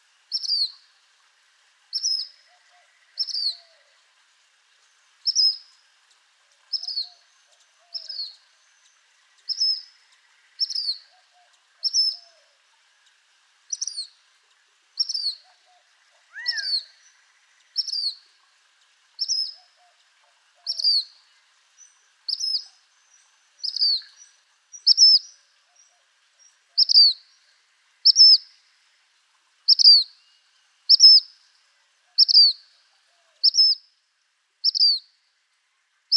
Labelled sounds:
Black Phoebe (Sayornis nigricans)
- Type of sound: dawn song